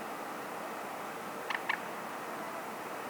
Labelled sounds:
Common Moorhen (Gallinula chloropus)
- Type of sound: call, flight call, nocturnal flight call
- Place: Montpellier, Hérault, Occitanie, France
- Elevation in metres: 30
- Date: 2020-04-11 22:28